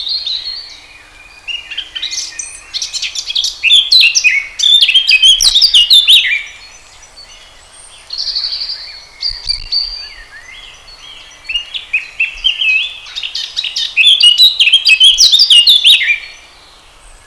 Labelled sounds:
Eurasian Blackcap (Sylvia atricapilla)
- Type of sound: song